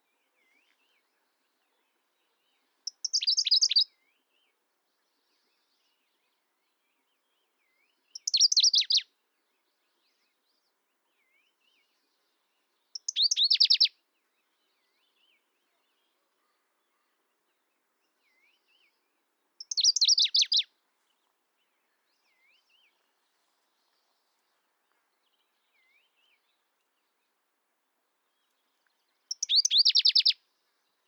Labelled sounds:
Yellow-streaked Warbler (Phylloscopus armandii)
- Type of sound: song